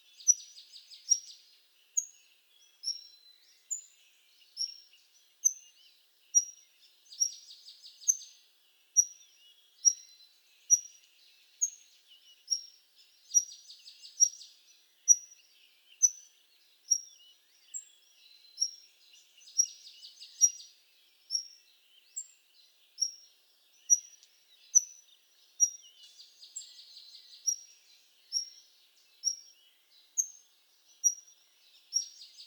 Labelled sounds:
Blue-throated Mountaingem (Lampornis clemenciae)
- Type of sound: song